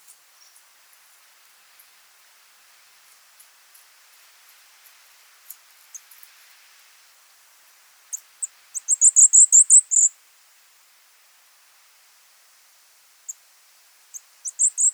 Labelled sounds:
Goldcrest (Regulus regulus)
- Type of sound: call